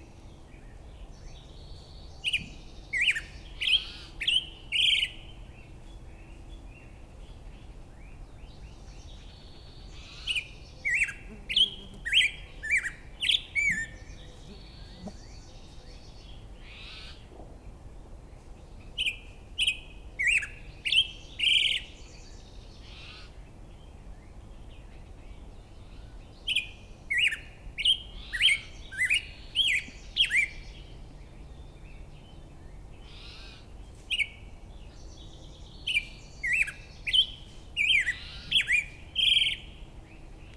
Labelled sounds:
Black-headed Grosbeak (Pheucticus melanocephalus)
- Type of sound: song